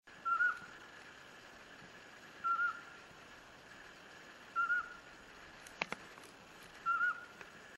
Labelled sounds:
Eurasian Pygmy Owl (Glaucidium passerinum)
- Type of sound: call
- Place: Uzice (near Rača), Zlatibor District, Serbia
- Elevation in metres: 1362
- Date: 2014-02-28 18:30
- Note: Single male singing at dusk in a mixed Beech and Fir forest. Coordinates are provisional and are within 10 km of the recording point. Recording has been made with a camera therefore the quality is not very good. Weather was cold and windy, at around -2 degrees Celsius, no precipitation